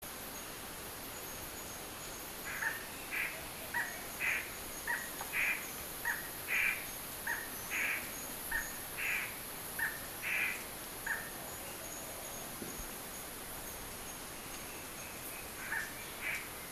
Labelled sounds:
Grey Antbird (Cercomacra cinerascens)
- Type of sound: song
- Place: Miraflores, Piamonte, Cauca, Colombia
- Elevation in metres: 300
- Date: 2016-08-04 16:00